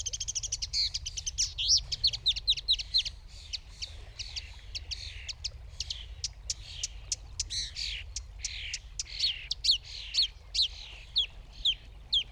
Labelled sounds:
Marsh Warbler (Acrocephalus palustris)
- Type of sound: song